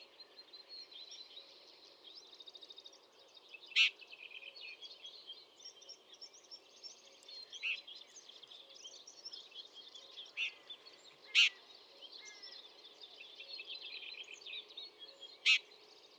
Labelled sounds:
Red-backed Shrike (Lanius collurio)
- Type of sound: call